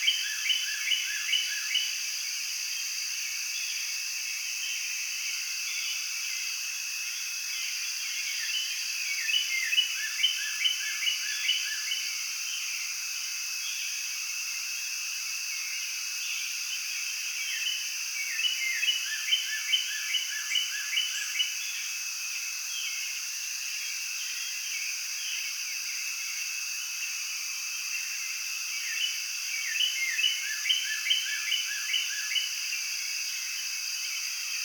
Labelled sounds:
Northern Cardinal (Cardinalis cardinalis)